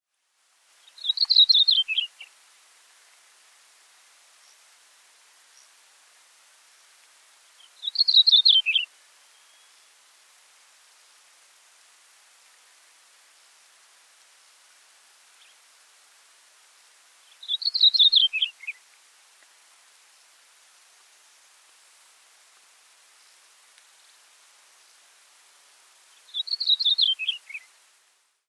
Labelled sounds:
Yellow-bellied Eremomela (Eremomela icteropygialis)
- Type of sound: song
- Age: adult
- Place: Carlisle Bridge, Grahamstown, Western District, Eastern Cape, South Africa
- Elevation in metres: 460
- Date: 2021-11-10 10:23
- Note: Singing from low shrubs in open scrub